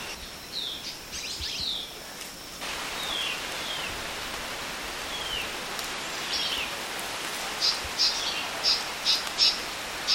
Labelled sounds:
Tanimbar Monarch (Carterornis castus)
- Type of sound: call, song
- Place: Yamdena, West Maluku Tenggara, Maluku, Indonesia
- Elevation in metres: 90
- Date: 2014-10-19 15:30